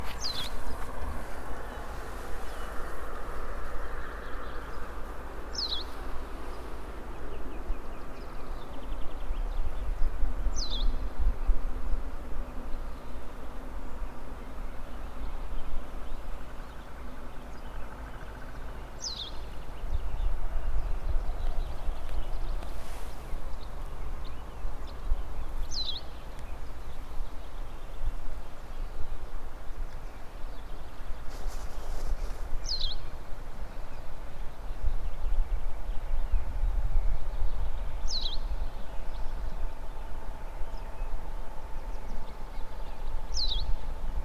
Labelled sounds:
White Wagtail (Motacilla alba)
- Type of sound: call, song, is it a call ? a song ? something in-between ?
- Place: Ceillac, Hautes-Alpes, Provence-Alpes-Côte d'Azur, France
- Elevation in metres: 1700
- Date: 2019-07-13 08:30